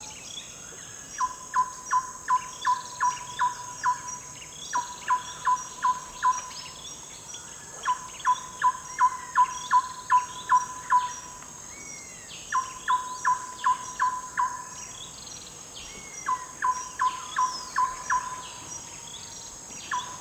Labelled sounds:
Bold-striped Tit-Babbler (Mixornis bornensis)
- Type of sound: song
- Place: Kinabatangan District (near Kinabatangan), Bahagian Sandakan, Sabah, Malaysia
- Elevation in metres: 20
- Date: 2013-10-16 06:15